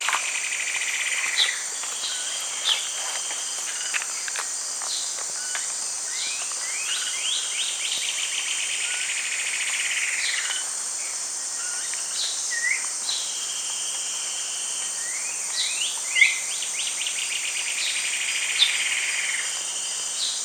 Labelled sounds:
Cinereous Antshrike (Thamnomanes caesius)
- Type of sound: song
- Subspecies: glaucus
- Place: Sani lodge, Napo, Ecuador
- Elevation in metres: 220
- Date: 2012-03-30 17:43